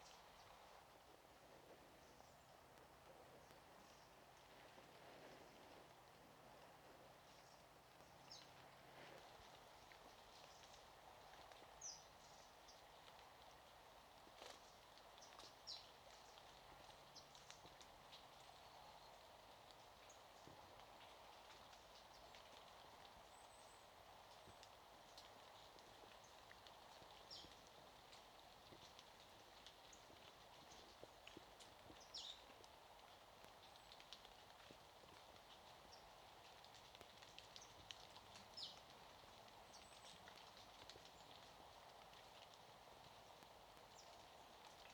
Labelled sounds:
Pallas's Leaf Warbler (Phylloscopus proregulus)
- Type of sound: call
- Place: Mörbylånga Municipality, Kalmar County, Sweden
- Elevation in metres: 0
- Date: 2022-11-01 09:00